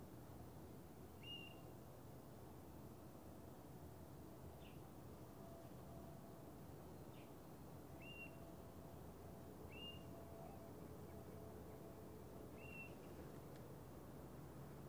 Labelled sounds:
European Golden Plover (Pluvialis apricaria)
- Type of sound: flight call
- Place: Arnhem, Arnhem, Gelderland, Netherlands
- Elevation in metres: 10
- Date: 2016-07-25 06:13